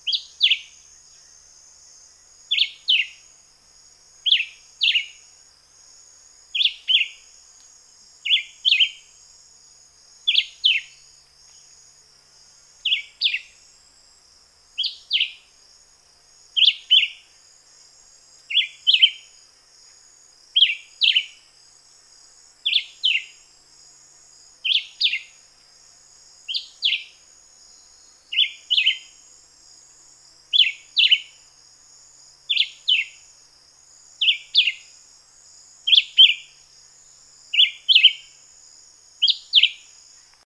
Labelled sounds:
Black-whiskered Vireo (Vireo altiloquus)
- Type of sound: song